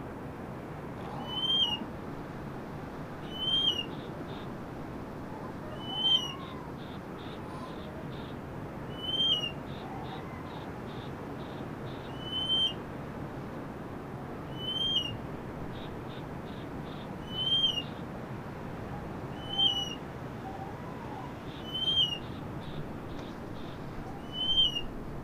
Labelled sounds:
Black-bellied Storm Petrel (Fregetta tropica)
- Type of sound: song